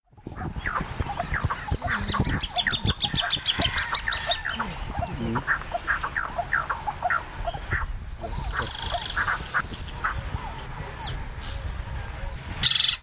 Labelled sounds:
Bicolored Wren (Campylorhynchus griseus)
- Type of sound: song
- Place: Modulos de Apure, Venezuela
- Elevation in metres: 90
- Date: 2008-04-30 00:00